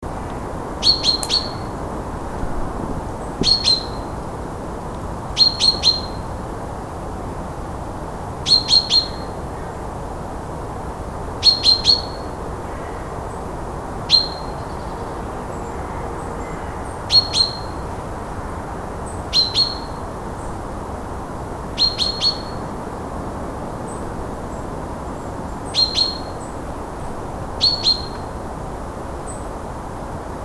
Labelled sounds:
Common Chaffinch (Fringilla coelebs)
- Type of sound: call
- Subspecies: gengleri
- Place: Effingham Forest, Surrey, United Kingdom
- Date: 2008-12-06 08:45